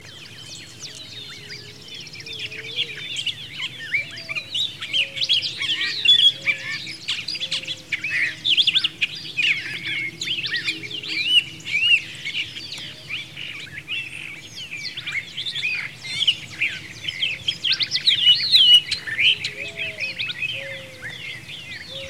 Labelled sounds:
Long-billed Thrasher (Toxostoma longirostre)
- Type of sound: song
- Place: Laguna Atascosa, TX 0 -, United States
- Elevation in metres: 50
- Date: 2000-06-11 08:00